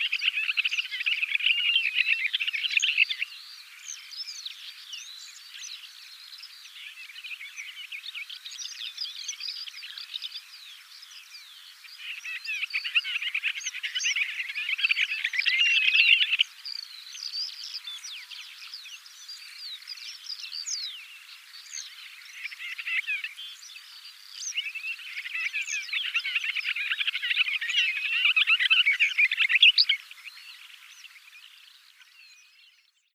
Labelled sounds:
Booted Warbler (Iduna caligata)